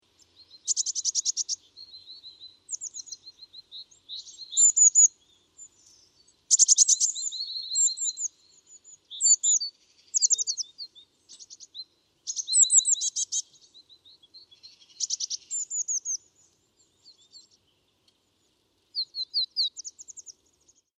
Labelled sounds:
Eurasian Blue Tit (Cyanistes caeruleus)